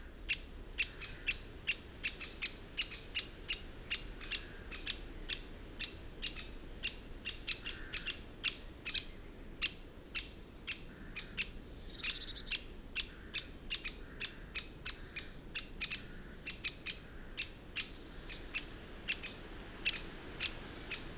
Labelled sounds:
Great Spotted Woodpecker (Dendrocopos major)